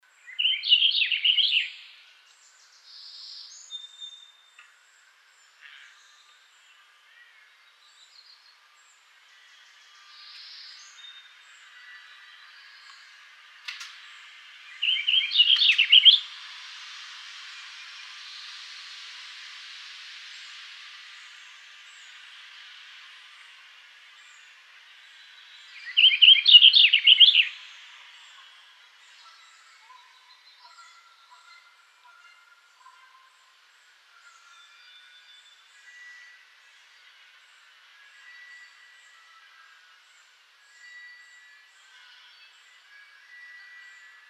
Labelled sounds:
Purple Finch (Haemorhous purpureus)
- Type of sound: song
- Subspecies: purpureus
- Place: Stewart, British Columbia, Canada
- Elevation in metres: 20
- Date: 2014-06-24 11:26
- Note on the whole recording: 4th recording of this individual; purpureus based on distributional publications; rare toward this NW corner of its range; in response to playback; singing from the top of a tall conifer; good recordings of songs, but messy background; playback was after first cut, this now somewhat delayed (at least ten minutes)